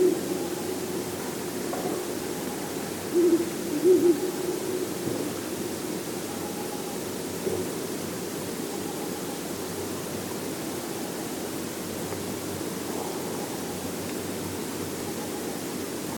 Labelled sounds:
Tawny Owl (Strix aluco)
- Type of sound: song